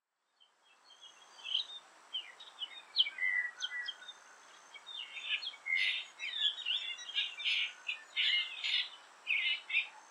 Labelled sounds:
Black Drongo (Dicrurus macrocercus)
- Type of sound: subsong
- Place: Don Nokhoum, Vientiane Prefecture, Laos
- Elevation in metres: 170
- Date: 2023-03-23 07:30